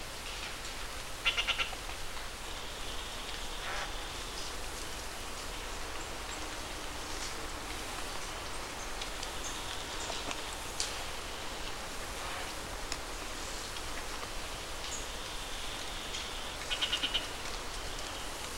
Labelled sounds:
Tufted Jay (Cyanocorax dickeyi)
- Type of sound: call
- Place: Barranca Rancho Liebre, Sinaloa, Mexico
- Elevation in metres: 1900
- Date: 2002-04-03 12:00
- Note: ID certainty 100%. (Archiv. tape 146 side A track 6 seq. A)